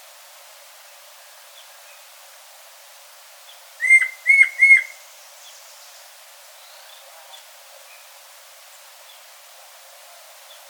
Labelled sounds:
White-bellied Antpitta (Grallaria hypoleuca)